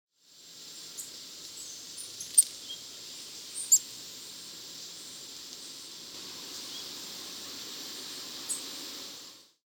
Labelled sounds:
Plain-colored Tanager (Tangara inornata)
- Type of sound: call
- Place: Gamboa rainforest reserve, Panama
- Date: 2015-02-21 12:00